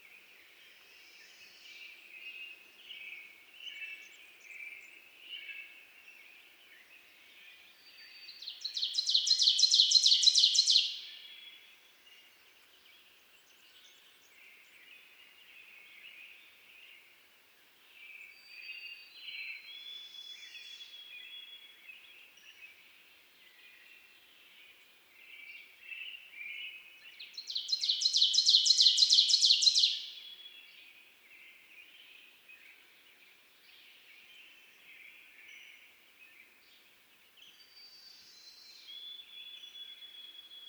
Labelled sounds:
Ovenbird (Seiurus aurocapilla)
- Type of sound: song